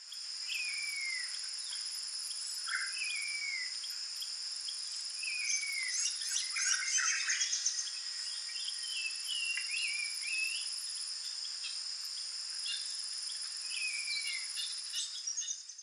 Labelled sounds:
Honeyguide Greenbul (Baeopogon indicator)
- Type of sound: call, song
- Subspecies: leucurus
- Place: Parc National de la Forêt du Banco, Abidjan, Ivory Coast
- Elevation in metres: 30
- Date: 2019-11-24 08:00